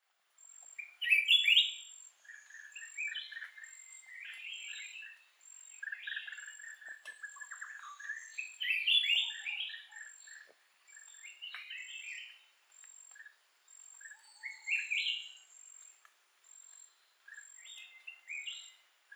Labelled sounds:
Black-crested Bulbul (Rubigula flaviventris)
- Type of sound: call, song
- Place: Pha Ngern valley and viewpoint, Vang Vieng, Vientiane Province, Laos
- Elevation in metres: 500
- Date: 2020-05-24 07:00
- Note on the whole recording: Song and quivering call